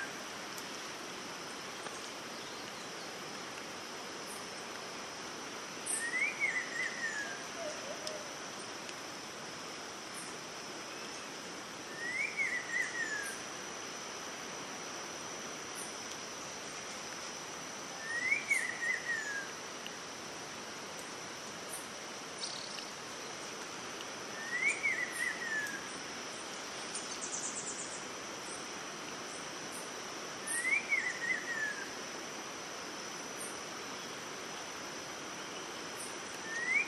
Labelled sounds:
Slate-colored Grosbeak (Saltator grossus)
- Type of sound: song